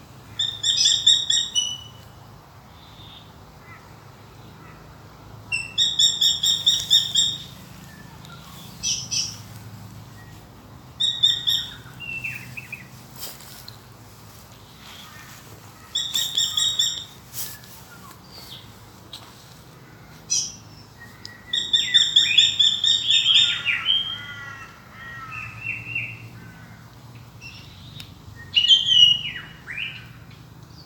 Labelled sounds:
Spangled Drongo (Dicrurus bracteatus)
- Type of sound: song
- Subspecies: bracteatus
- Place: Aspley, Brisbane City, Queensland, Australia
- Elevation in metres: 30
- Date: 2021-03-28 10:08